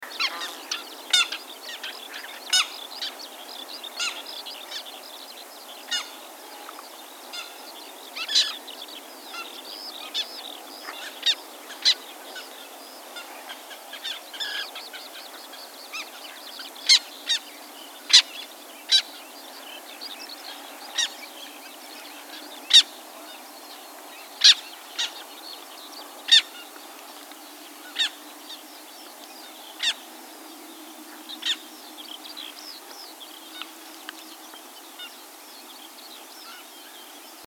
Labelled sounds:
Saunders's Gull (Chroicocephalus saundersi)
- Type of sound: flight call
- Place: Yangkou mudflats, Nantong Shi, Jiangsu Sheng, China
- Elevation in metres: 0
- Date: 2016-05-05 12:55